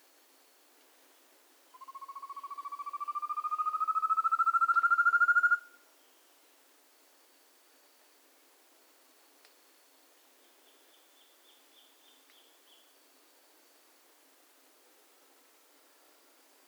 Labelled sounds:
Rufous-tailed Antthrush (Chamaeza ruficauda)
- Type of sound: song